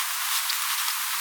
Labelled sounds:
Myrtle Warbler (Setophaga coronata)
- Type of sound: flight call
- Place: Sandy Hook, Monmouth Co., NJ, United States
- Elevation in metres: 0
- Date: 2022-01-28 08:00